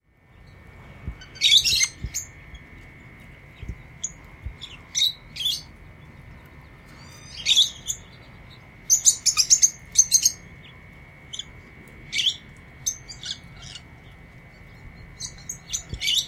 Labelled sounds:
Rosy-faced Lovebird (Agapornis roseicollis)
- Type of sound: call
- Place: Tempe, Maricopa County, Arizona, United States
- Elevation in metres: 360
- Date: 2015-11-06 10:48
- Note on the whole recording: A bit of background noise from a power plant, and some city noise (sirens, vehicles, etc.)